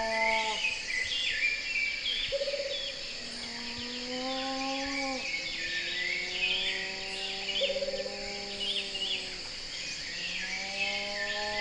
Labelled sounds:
Rufescent Tiger Heron (Tigrisoma lineatum)
- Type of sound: song